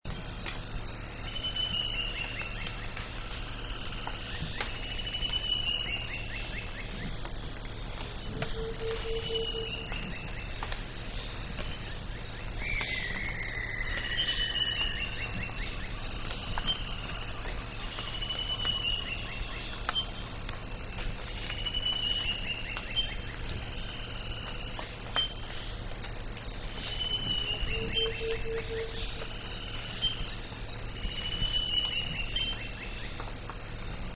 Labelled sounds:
Black-tailed Leaftosser (Sclerurus caudacutus)
- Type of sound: song
- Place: Serra dos Carajás, PA, Brazil
- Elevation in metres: 400
- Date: 2008-02-27 06:00